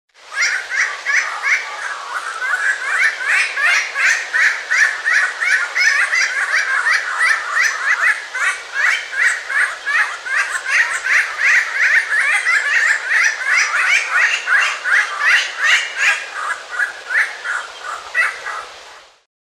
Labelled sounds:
Groove-billed Toucanet (Aulacorhynchus sulcatus)
- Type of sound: song
- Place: Caripe area, Monagas, Venezuela
- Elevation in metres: 900
- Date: 1994-05-28
- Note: ID certainty 100%. (Archiv. tape 9 side A track 40 seq. A)